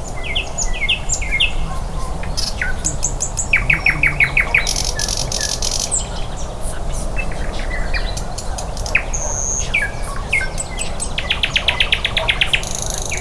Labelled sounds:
Thrush Nightingale (Luscinia luscinia)
- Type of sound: song